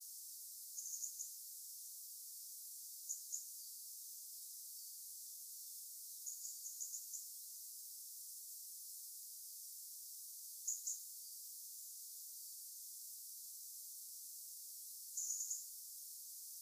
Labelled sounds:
Hawfinch (Coccothraustes coccothraustes)
- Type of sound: alarm call, song
- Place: Stadtwald Augsburg, WEST OF LANGES GERÄUMT, Germany
- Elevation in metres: 500
- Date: 2015-07-17 06:00